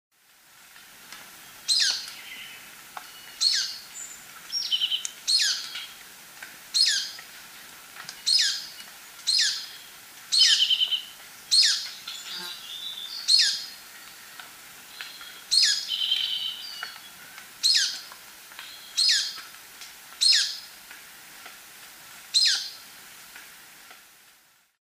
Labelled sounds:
Golden-crowned Flycatcher (Myiodynastes chrysocephalus)
- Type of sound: call
- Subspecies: minor
- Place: Pichincha: 1-4 km SSW of Tandayapa, Ecuador
- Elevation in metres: 1900